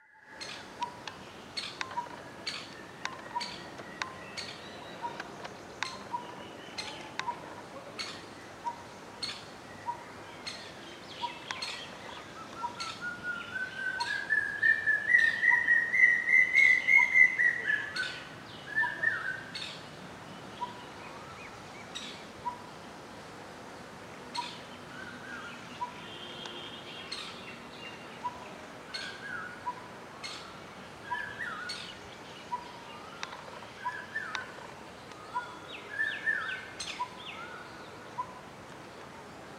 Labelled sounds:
Yellow-crowned Woodpecker (Leiopicus mahrattensis)
- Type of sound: call
- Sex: male
- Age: adult
- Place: Durgapur, Bardhaman, West Bengal, India
- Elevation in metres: 110
- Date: 2020-06-01 11:56